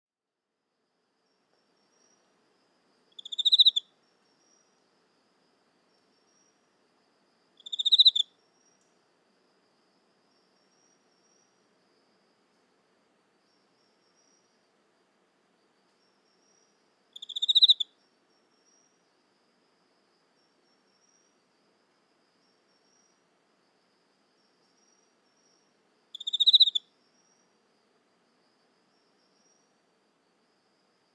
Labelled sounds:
Teleogryllus emma
- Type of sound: calling song
- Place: Tianlin Community, Shanghai, China
- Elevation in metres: 10
- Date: 2023-08-15 01:50